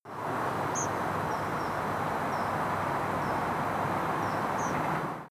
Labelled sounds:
Tree Pipit (Anthus trivialis)
- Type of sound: flight call
- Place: Monument A Georges Brugmann (near Jette), Bruxelles, Belgium
- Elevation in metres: 40
- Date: 2019-09-15 09:01
- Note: Editing: amplify +15 db